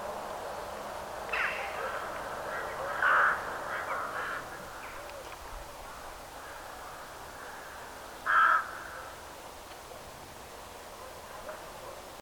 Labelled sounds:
Rook (Corvus frugilegus)
- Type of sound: call